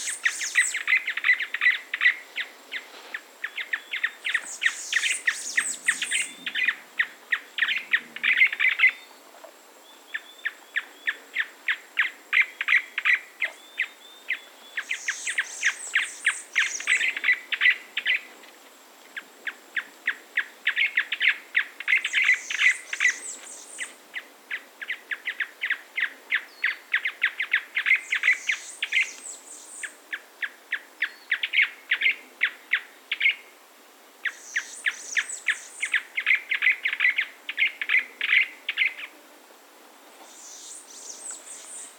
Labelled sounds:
Southern White-fringed Antwren (Formicivora grisea)
- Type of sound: song